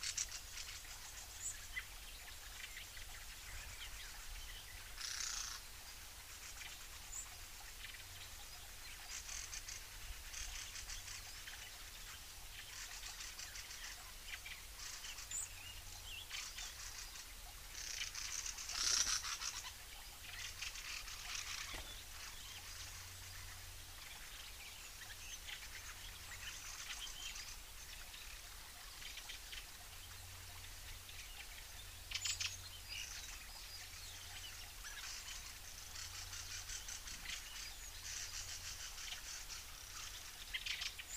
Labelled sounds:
Mistle Thrush (Turdus viscivorus)